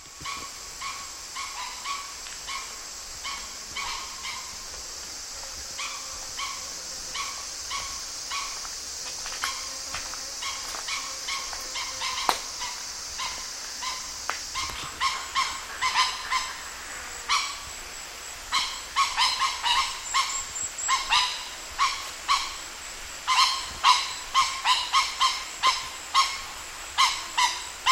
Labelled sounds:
Halmahera Paradise-crow (Lycocorax pyrrhopterus)
- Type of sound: call
- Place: Weda, Central Halmahera, North Maluku, Indonesia
- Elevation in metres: 200
- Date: 2013-09-15 10:30